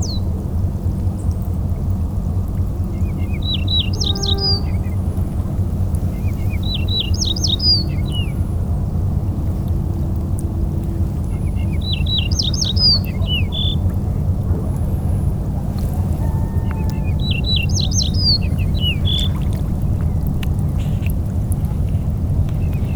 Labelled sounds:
Yellow-breasted Bunting (Emberiza aureola)
- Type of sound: song